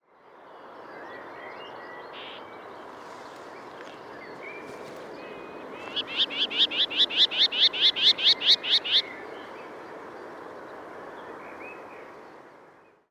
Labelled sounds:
Common Whitethroat (Curruca communis)
- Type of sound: call
- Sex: male
- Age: adult
- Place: Jakobsberg, Järfälla Municipality, Stockholm County, Sweden
- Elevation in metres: 30
- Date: 2022-05-14 09:00